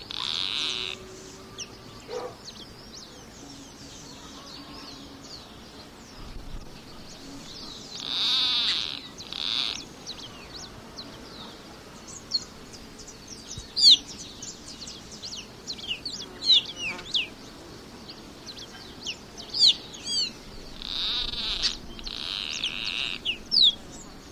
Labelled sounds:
White-tipped Plantcutter (Phytotoma rutila)
- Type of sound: song